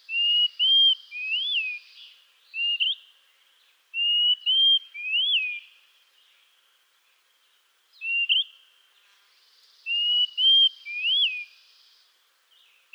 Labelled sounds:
Greater Pewee (Contopus pertinax)
- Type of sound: song